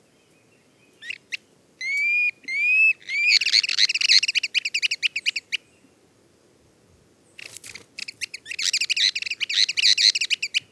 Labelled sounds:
Planalto Tyrannulet (Phyllomyias fasciatus)
- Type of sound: song
- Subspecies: brevirostris
- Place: Vale da Revolta, Teresópolis, Rio de Janeiro, Brazil
- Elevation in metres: 1000
- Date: 2022-06-06 10:45